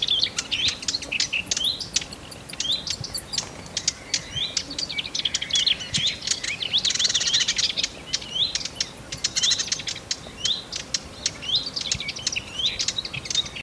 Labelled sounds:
Lesser Whitethroat (Curruca curruca)